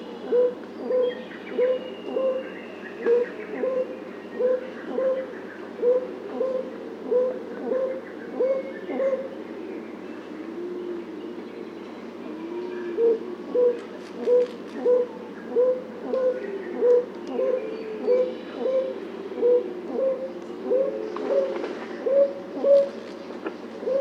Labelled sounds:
Northern Boobook (Ninox japonica)
- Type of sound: song